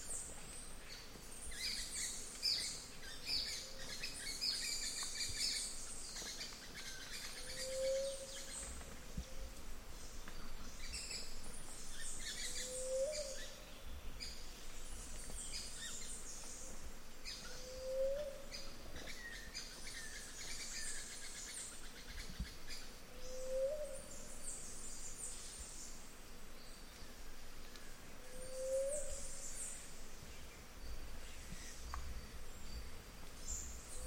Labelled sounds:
Azuero Dove (Leptotila battyi)
- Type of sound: song